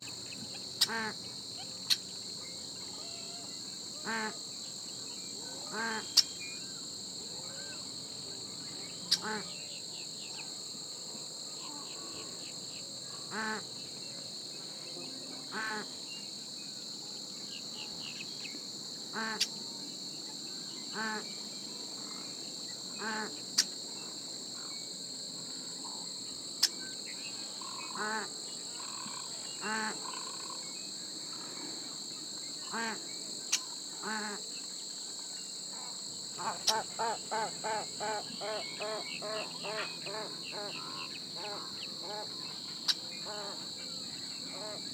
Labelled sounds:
American White Ibis (Eudocimus albus)
- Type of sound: call, flight call
- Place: TM Goodwin WMA, Brevard County, Florida, United States
- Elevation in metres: 10
- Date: 2017-03-07 06:30
- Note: Bird in wetland pond